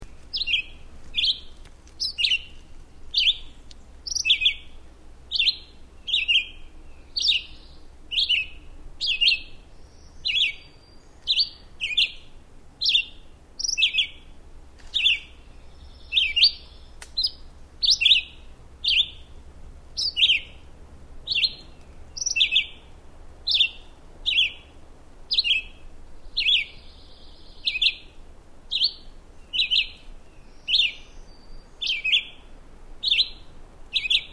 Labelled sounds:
Red-eyed Vireo (Vireo olivaceus)
- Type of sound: song
- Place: Provincetown, Barnstable County, Massachusetts, United States
- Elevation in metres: 10
- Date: 2012-05-12 16:00
- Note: Natural sound, bird was 5 meters overhead in oak woodland